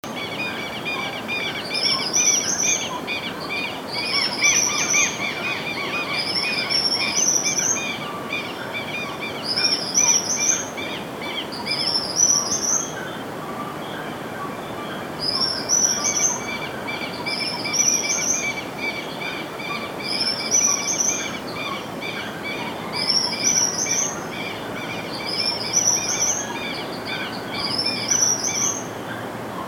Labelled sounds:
Tropical Kingbird (Tyrannus melancholicus)
- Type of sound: dawn song
- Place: Salta: Vaqueros at Río Los Yacones, Argentina
- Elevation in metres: 1270
- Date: 2022-12-28 05:50